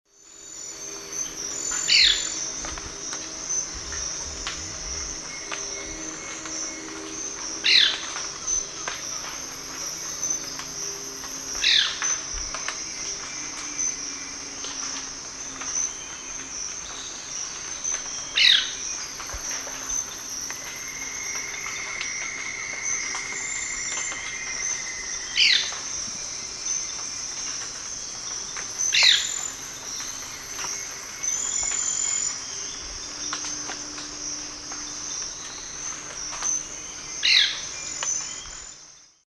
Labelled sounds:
White-bearded Manakin (Manacus manacus)
- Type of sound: call
- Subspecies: interior
- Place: Sucumbíos: 'Sacha Lodge', n bank Río Napo, Ecuador
- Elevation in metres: 220